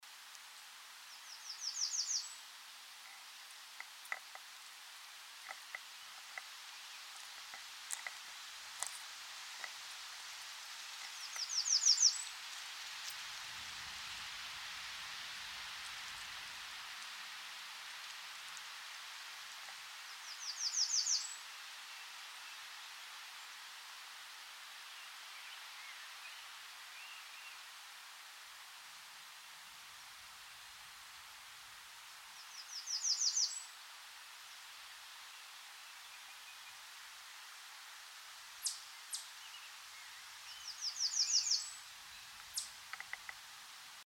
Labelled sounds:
American Redstart (Setophaga ruticilla)
- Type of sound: song
- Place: Foote Dam, Iosco County, Michigan, United States
- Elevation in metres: 190
- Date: 2016-05-22 13:00